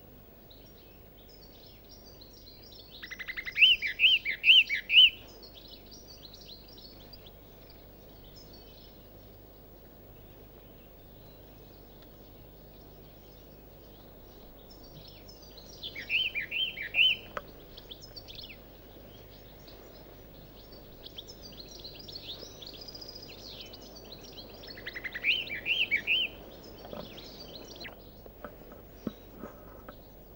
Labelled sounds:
Western Orphean Warbler (Curruca hortensis)
- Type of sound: song